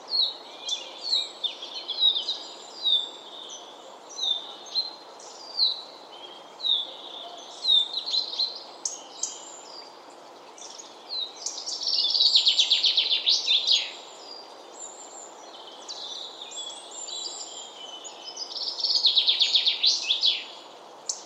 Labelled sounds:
Common Chaffinch (Fringilla coelebs)